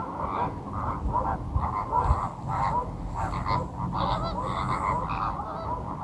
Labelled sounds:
Greater Flamingo (Phoenicopterus roseus)
- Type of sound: call
- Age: adult
- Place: Aetolia-Acarnania (near Missolonghi), Greece
- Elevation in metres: 0
- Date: 2022-03-09 18:00